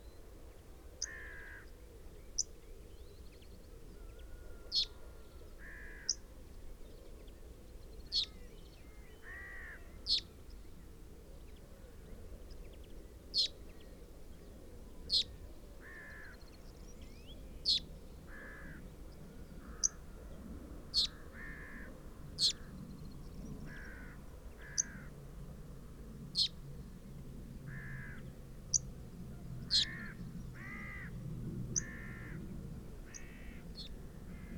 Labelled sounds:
Corn Bunting (Emberiza calandra)
- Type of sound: call